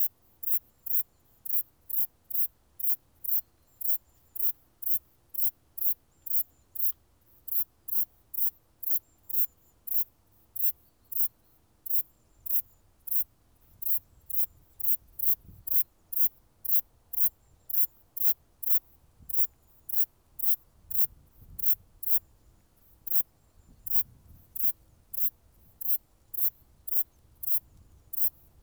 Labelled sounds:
Ephippiger diurnus
- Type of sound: calling song